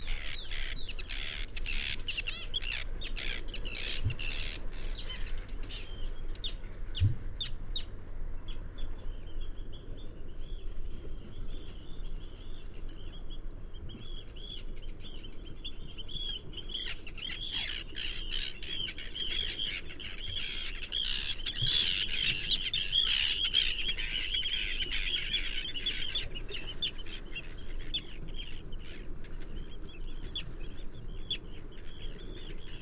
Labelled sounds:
Arctic Tern (Sterna paradisaea)
- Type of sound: call
- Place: Landsort, Sweden
- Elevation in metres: 2
- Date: 2012-05-05
- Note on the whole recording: Calls from small breeding colony